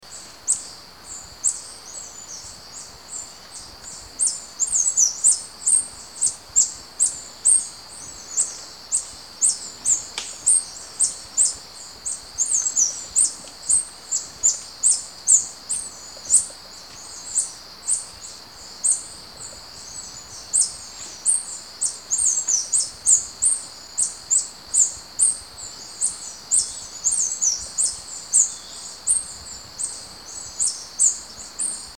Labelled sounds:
Stripe-throated Hermit (Phaethornis striigularis)
- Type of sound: song
- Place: River Trail, Estacion Biologica Las Cruces, Puntaneras, Costa Rica
- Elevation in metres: 1100
- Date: 1993-11-26